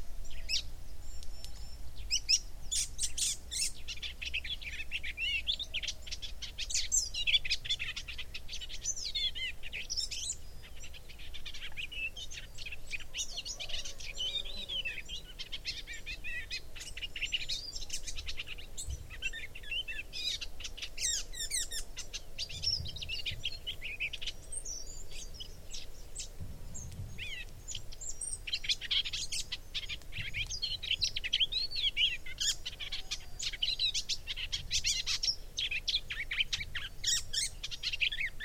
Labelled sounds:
Icterine Warbler (Hippolais icterina)
- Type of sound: song